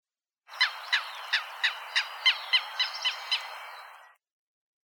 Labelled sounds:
Southern Lapwing (Vanellus chilensis)
- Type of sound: alarm call
- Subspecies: cayennensis
- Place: Humedal Laguna del Neuta, Soacha, Cundinamarca, Colombia
- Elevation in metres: 2600
- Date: 2003-05-24